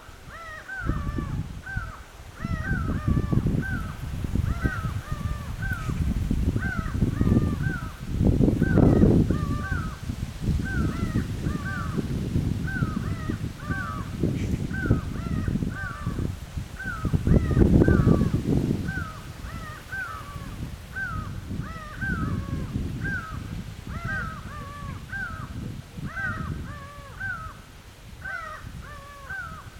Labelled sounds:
Laughing Falcon (Herpetotheres cachinnans)